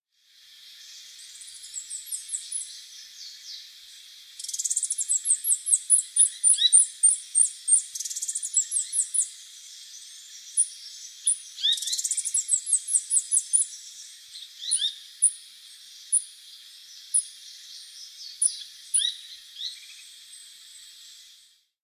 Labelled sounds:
Speckled Hummingbird (Adelomyia melanogenys)
- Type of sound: call
- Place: Villa Rica-Oxapampa road, Pasco, Peru
- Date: 2008-08-03 08:00
- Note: ID certainty 100%. (Archiv. tape 536 side A track 119 seq. A)